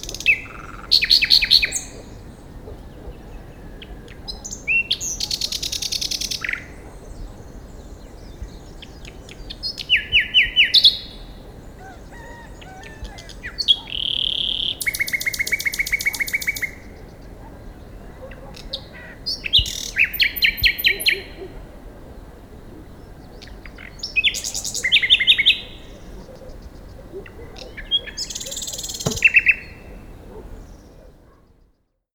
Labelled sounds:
Common Nightingale (Luscinia megarhynchos)
- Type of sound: song